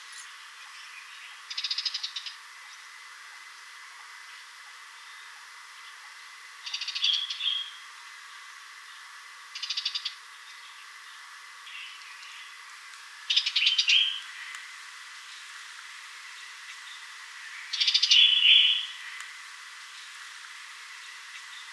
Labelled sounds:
Melodious Warbler (Hippolais polyglotta)
- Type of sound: alarm call
- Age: adult
- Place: Bissau, Bissau, Guinea-Bissau
- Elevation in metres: 30
- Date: 2020-01-14 08:53